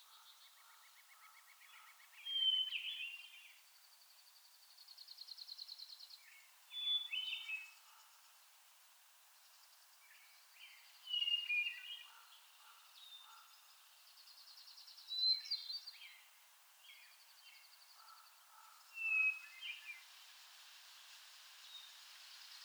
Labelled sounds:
Hermit Thrush (Catharus guttatus)
- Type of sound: song